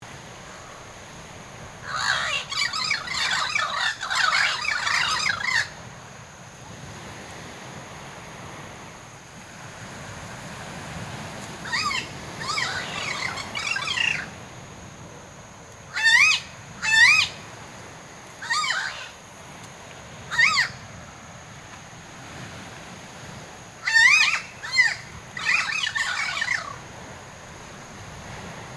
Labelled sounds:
Cuban Crow (Corvus nasicus)
- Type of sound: call
- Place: Playa Larga, Cienaga de Zapata, Matanzas, Cuba
- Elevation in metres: 10
- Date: 2023-01-18 17:30